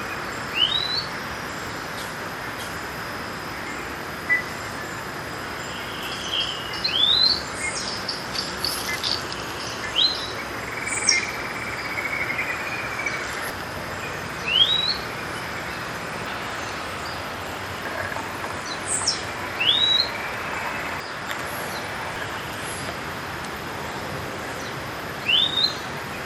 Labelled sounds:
Band-tailed Manakin (Pipra fasciicauda)
- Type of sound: song